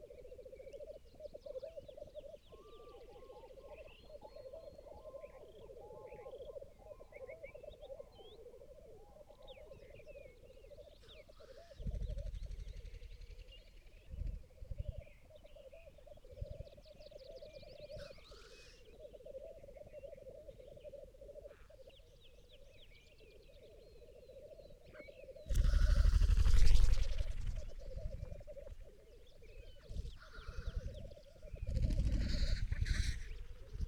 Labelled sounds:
Black Grouse (Lyrurus tetrix)